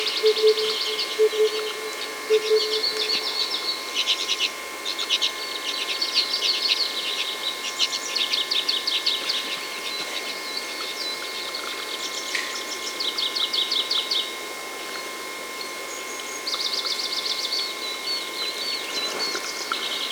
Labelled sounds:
Common Redpoll (Acanthis flammea)
- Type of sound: flight call
- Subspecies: flammea
- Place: Road to Teplie Ozera, Irkutsk Oblast, Russian Federation
- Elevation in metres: 480
- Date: 2019-06-21 05:00